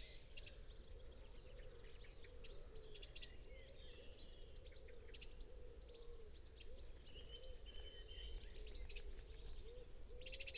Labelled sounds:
Eurasian Wren (Troglodytes troglodytes)